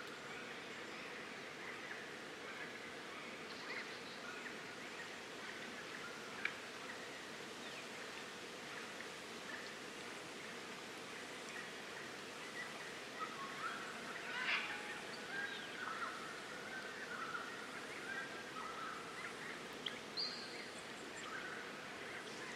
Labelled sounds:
Noisy Friarbird (Philemon corniculatus)